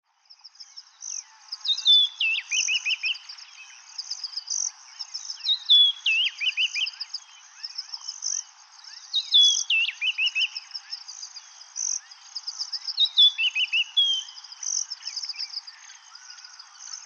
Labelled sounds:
White-browed Scrub Robin (Cercotrichas leucophrys)
- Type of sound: song
- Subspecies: zambesiana
- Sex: male
- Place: Gwassi Hills (western foothills), Nyanza, Kenya
- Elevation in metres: 1100
- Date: 2015-10-31 10:00